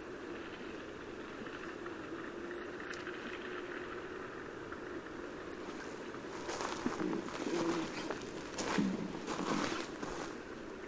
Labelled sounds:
Goldcrest (Regulus regulus)
- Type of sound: call